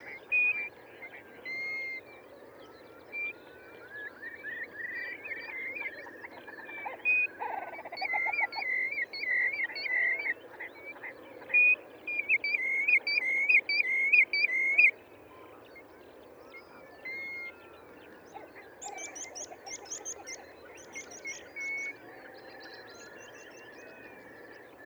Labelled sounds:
European Golden Plover (Pluvialis apricaria)
- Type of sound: flight call, song
- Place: near Allenheads, Northumberland, England, United Kingdom
- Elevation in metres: 460
- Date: 2015-04-09 07:00
- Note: trilling song-call on landing